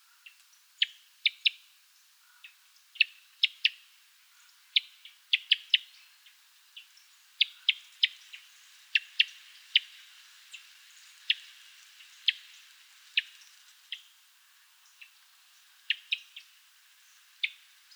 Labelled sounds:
Hermit Thrush (Catharus guttatus)
- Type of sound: call